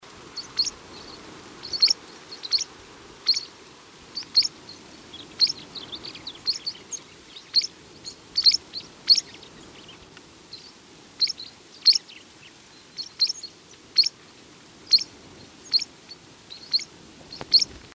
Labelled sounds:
Black-throated Saltator (Saltatricula atricollis)
- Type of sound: call
- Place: Guiné, Bahia, Brazil
- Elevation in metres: 1000
- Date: 1999-05-09 13:40